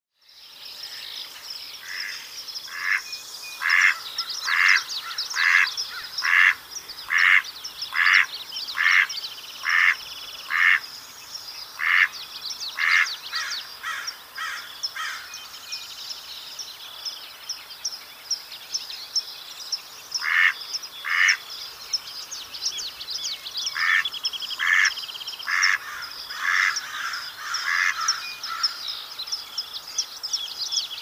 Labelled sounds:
Mallard (Anas platyrhynchos)
- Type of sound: call
- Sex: male
- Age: adult
- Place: Monument Rd and nearby trails, Tijuana River Valley, San Diego, California, United States
- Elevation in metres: 10
- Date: 2020-04-04 06:15
- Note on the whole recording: it landed alone in nearby puddle and called